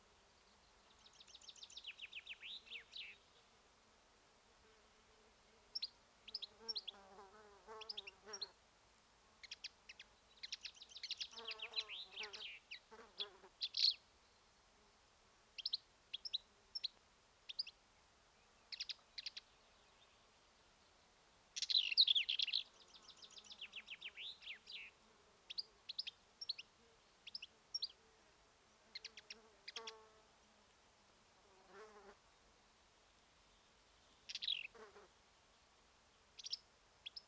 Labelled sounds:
Western Black-eared Wheatear (Oenanthe hispanica)